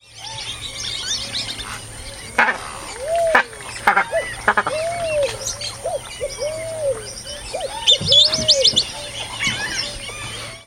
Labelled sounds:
Pale-vented Pigeon (Patagioenas cayennensis)
- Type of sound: song
- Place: Achaguas, Apure, Venezuela
- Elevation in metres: 50
- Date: 2015-01-10 08:30